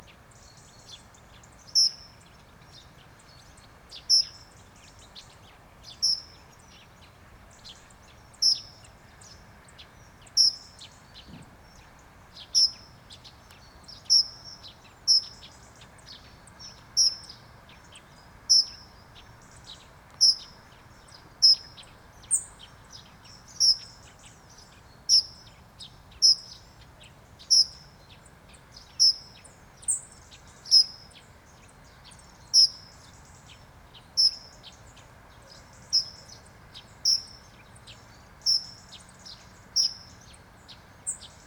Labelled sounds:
Dunnock (Prunella modularis)
- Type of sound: call
- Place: Cartuja Baja, Zaragoza, Aragón, Spain
- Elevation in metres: 180
- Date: 2020-11-15 12:30